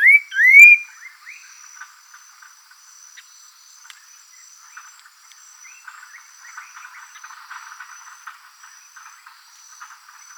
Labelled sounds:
Tanzanian Illadopsis (Illadopsis distans)